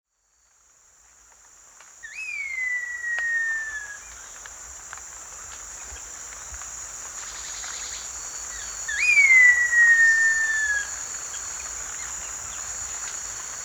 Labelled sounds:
Cinnamon Attila (Attila cinnamomeus)
- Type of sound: song
- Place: Madre Selva, Loreto, Peru
- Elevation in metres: 100